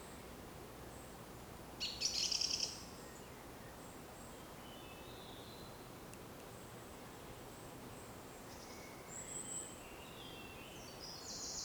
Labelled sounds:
Song Thrush (Turdus philomelos)
- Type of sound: song